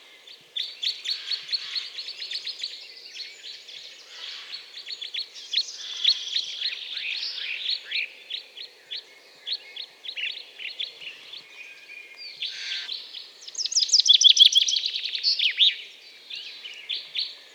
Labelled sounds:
Red Crossbill (Loxia curvirostra)
- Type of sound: flight call
- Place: Bellefontaine, Jura, Bourgogne-Franche-Comté, France
- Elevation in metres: 1300
- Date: 2021-04-19 06:30